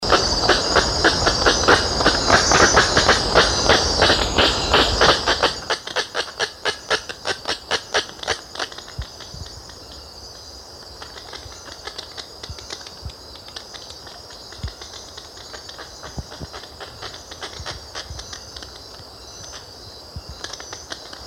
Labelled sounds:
Oilbird (Steatornis caripensis)
- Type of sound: calls
- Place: Morona-Santiago: e-slope Cord. de Cutucú: 3 km N Unnsuants, Ecuador
- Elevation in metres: 520
- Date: 2002-01-20 19:05